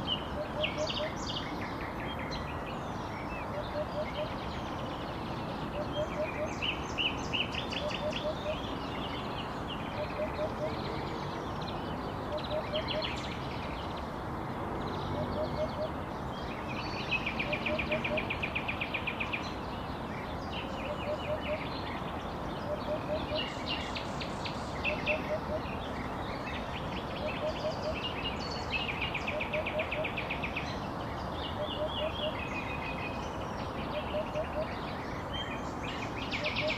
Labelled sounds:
Eurasian Hoopoe (Upupa epops)
- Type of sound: song